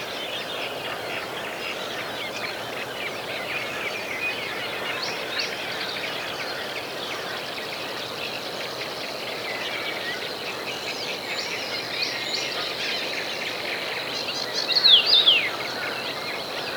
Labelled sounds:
Savi's Warbler (Locustella luscinioides)
- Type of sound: song